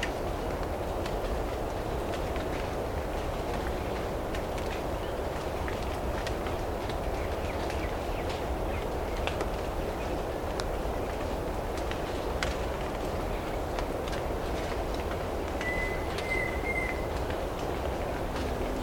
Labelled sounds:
White-bellied Antpitta (Grallaria hypoleuca)